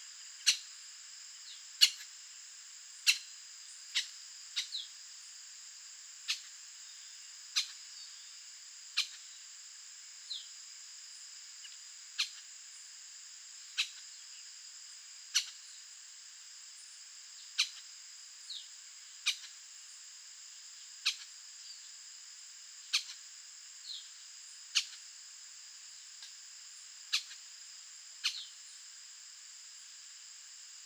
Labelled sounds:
Velasquez's Woodpecker (Melanerpes santacruzi)
- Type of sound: call